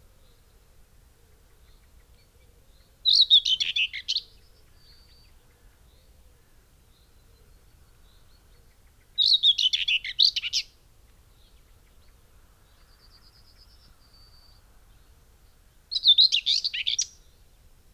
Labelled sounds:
Common Whitethroat (Curruca communis)